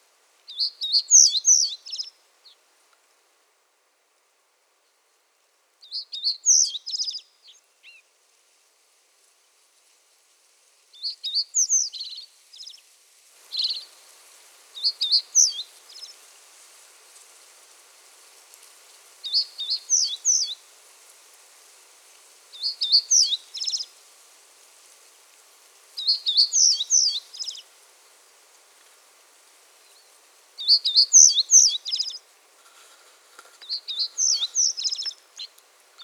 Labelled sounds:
Common Reed Bunting (Emberiza schoeniclus)
- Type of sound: song
- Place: Włodawa, włodawski, lubelskie, Poland
- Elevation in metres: 170
- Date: 2019-03-19 09:00